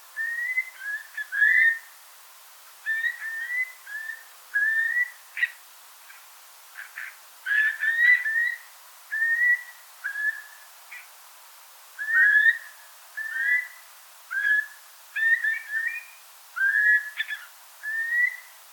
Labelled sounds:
Eurasian Curlew (Numenius arquata)
- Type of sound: flight call